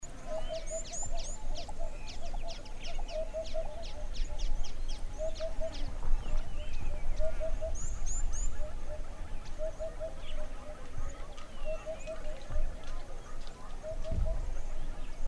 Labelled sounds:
Eurasian Hoopoe (Upupa epops)
- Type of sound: call, song
- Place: Niwadji, Extreme North, Cameroon
- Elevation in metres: 300
- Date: 1997-11-20 16:30